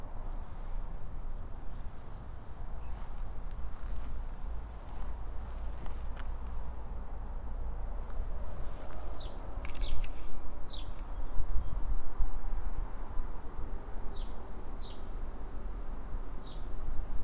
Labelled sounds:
Eurasian Tree Sparrow (Passer montanus)
- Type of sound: call
- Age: adult
- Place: Hazelhatch and Celbridge (near Lucan), South Dublin, County Dublin, Ireland
- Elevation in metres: 60
- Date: 2022-11-08 09:30
- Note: Deliberate recording at know site